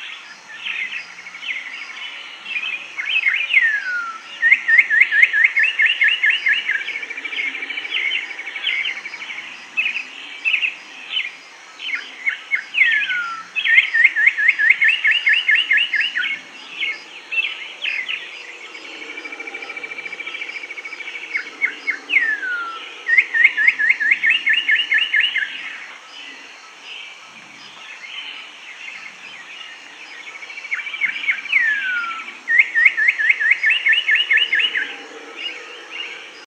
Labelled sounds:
Blue-grey Saltator (Saltator coerulescens)
- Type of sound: song